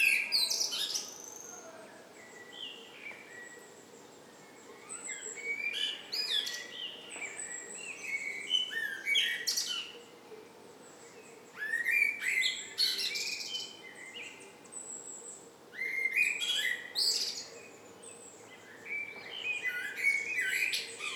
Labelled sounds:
Common Blackbird (Turdus merula)
- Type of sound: song